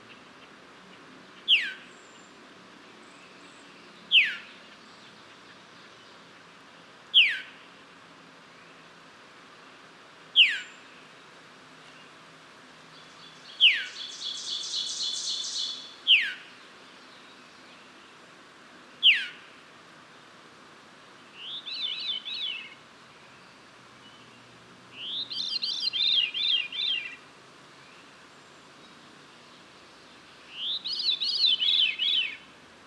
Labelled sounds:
Veery (Catharus fuscescens)
- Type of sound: call